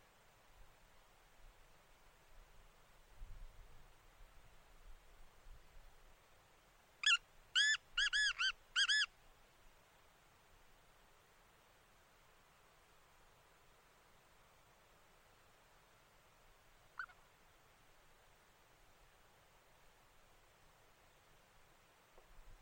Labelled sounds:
Black Francolin (Francolinus francolinus)